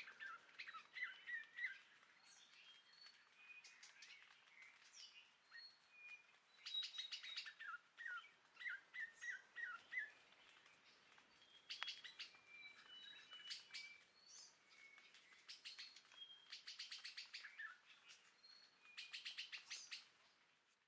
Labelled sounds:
Grey-headed Bristlebill (Bleda canicapillus)